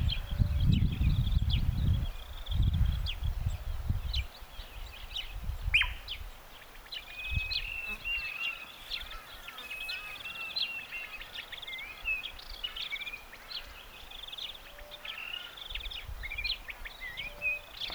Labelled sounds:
Crimson-breasted Shrike (Laniarius atrococcineus)
- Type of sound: call